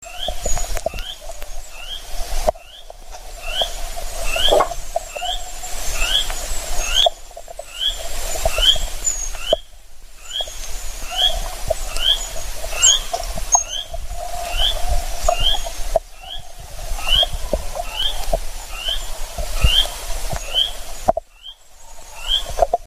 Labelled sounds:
Dusky Tapaculo (Scytalopus fuscus)
- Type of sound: call
- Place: Isla Negra, V región, Chile
- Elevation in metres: 80
- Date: 2007-09-02 10:10